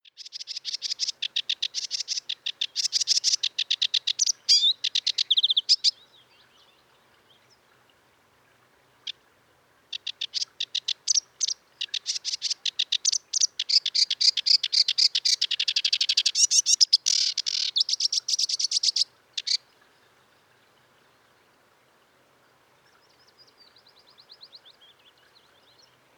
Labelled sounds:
Sedge Warbler (Acrocephalus schoenobaenus)
- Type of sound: song
- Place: Holm, Bindal, Nordland, Norway
- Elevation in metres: 20
- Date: 2021-06-05 12:05